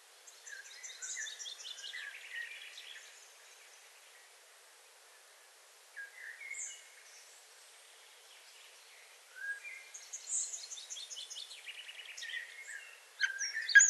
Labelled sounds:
Greater Spotted Eagle (Clanga clanga)
- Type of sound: call